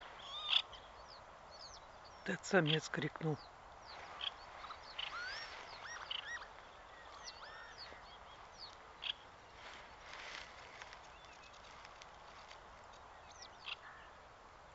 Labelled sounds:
White-winged Tern (Chlidonias leucopterus)
- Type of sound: flight call
- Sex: male
- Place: Cheboksarskiy rayon, Chuvashia, Russian Federation
- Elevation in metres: 80
- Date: 2013-05-22 11:30